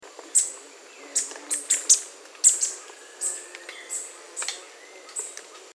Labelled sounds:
Green-and-gold Tanager (Tangara schrankii)
- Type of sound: call
- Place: Cristalino Jungle Lodge, MT, Brazil
- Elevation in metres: 250
- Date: 2009-08-20 08:00